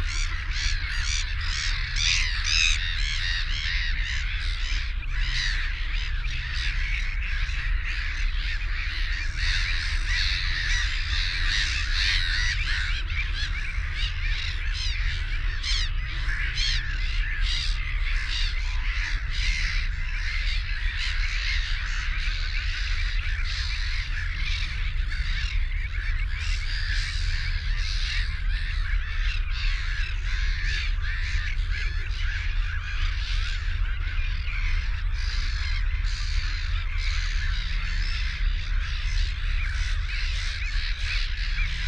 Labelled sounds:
Black-headed Gull (Chroicocephalus ridibundus)